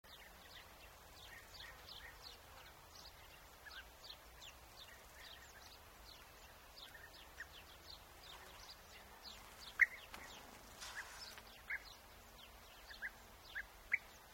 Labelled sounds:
European Bee-eater (Merops apiaster)
- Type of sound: call, flight call
- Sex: female, male
- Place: espartinas, sevilla, andalucía, Spain
- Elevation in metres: 140
- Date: 2017-05-14
- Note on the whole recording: Parte 12 de 12. Colonia de abejarucos en un talud arenoso al pie de una alambrada la cual utilizan las aves para procesar las abejas que capturan y extraer el aguijón. En el momento de la grabación las aves estaban pleno proceso de cortejo